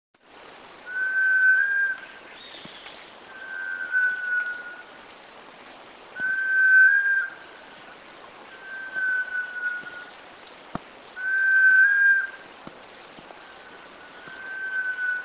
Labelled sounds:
Sunbittern (Eurypyga helias)
- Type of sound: song
- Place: Igarape Preto, ESEC Terra do Meio, Altamira/PA, Brazil
- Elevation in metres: 152
- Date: 2008-03-21 10:20